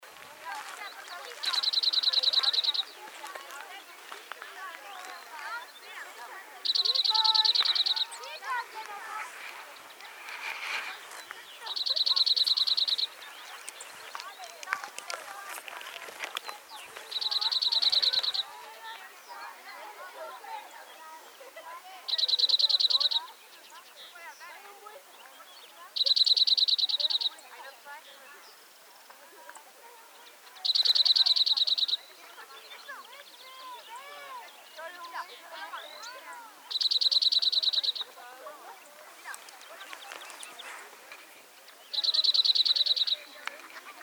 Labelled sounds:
Cirl Bunting (Emberiza cirlus)
- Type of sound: song
- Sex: male
- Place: Páramos del Duratón (near Burgomillodo), Segovia, Castilla y León, Spain
- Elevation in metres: 1000
- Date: 2022-03-29 11:18